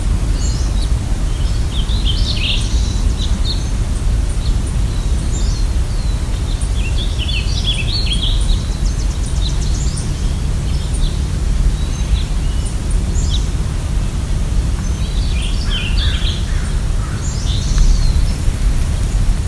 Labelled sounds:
Warbling Vireo (Vireo gilvus)
- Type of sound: song
- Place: Laurelwood Park, San Mateo County, California, United States
- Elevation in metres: 100
- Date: 2020-05-23 09:30